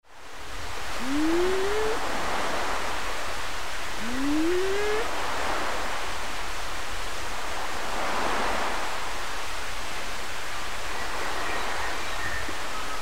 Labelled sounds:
New Zealand Pigeon (Hemiphaga novaeseelandiae)
- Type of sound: call
- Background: Tui (Prosthemadera novaeseelandiae)
- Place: Blumine Island, Marlborough District, Marlborough, New Zealand
- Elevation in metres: 40
- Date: 2016-12-24 10:00
- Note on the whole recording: New Zealand Pigeon calmly sitting in mid strata of trees, calling, Recording Equipment: Sennheiser ME 67, Sounddevices 702